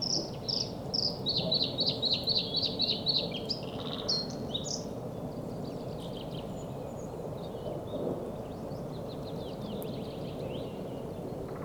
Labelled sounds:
Bluethroat (Luscinia svecica)
- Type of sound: song